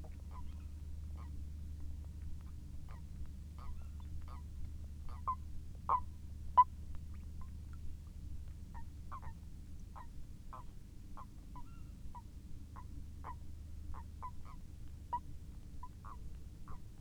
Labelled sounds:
Common Toad (Bufo bufo)
- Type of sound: advertisement call